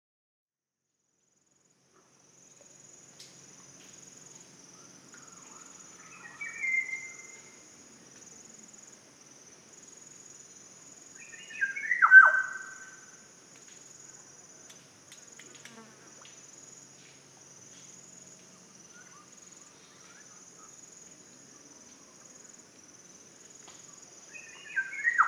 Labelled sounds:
Brown Oriole (Oriolus szalayi)
- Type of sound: song
- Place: near Marandan Weser, Batanta, Indonesia
- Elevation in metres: 30
- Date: 2019-08-23 09:30